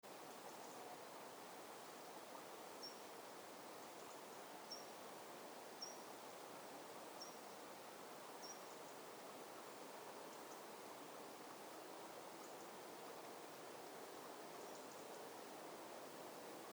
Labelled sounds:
Short-toed Treecreeper (Certhia brachydactyla)
- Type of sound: call
- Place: Bobingen / Schwettinger -in Bayern, Germany
- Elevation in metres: 516
- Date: 2018-11-10